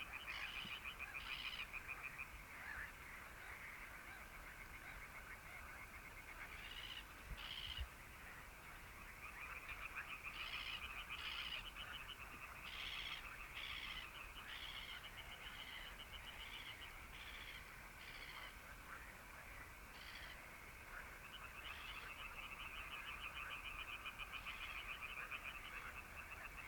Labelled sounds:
Black-headed Gull (Chroicocephalus ridibundus)
- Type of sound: call